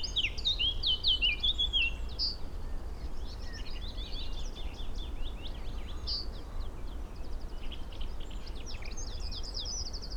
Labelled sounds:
Eurasian Blackcap (Sylvia atricapilla)
- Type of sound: song